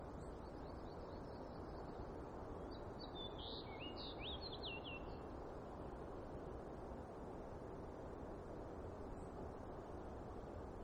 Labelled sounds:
Red Fox Sparrow (Passerella iliaca)
- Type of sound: song
- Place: Narvak Lake North, Alaska, United States
- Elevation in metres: 186
- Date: 2014-06-11